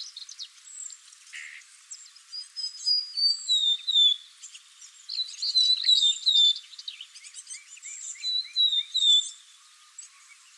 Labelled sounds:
Willow Tit (Poecile montanus)